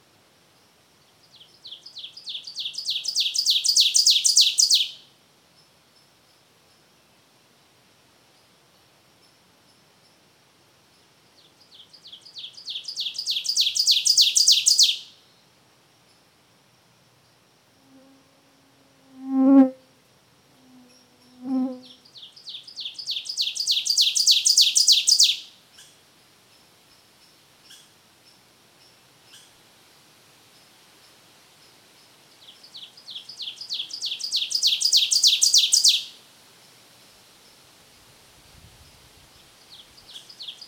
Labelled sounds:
Ovenbird (Seiurus aurocapilla)
- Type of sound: song
- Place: Cambridge, Hamilton Division, Ontario, Canada
- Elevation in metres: 280
- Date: 2018-06-03 10:30
- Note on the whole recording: One intermediate section removed due to insect hitting microphones!